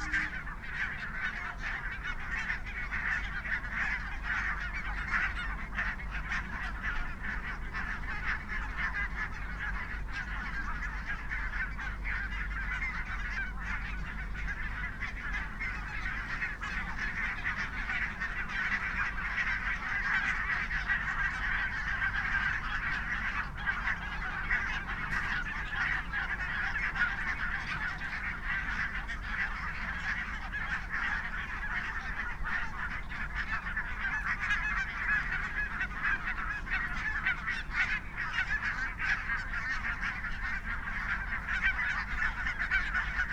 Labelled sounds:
Barnacle Goose (Branta leucopsis)